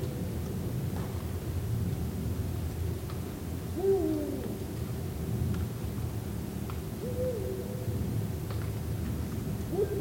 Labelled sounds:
Eurasian Eagle-Owl (Bubo bubo)
- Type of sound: song